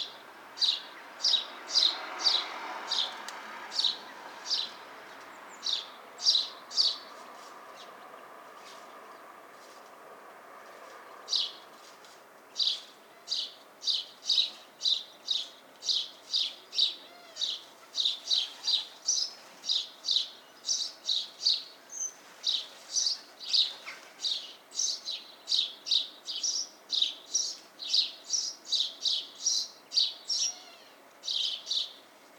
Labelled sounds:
House Sparrow (Passer domesticus)
- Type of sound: call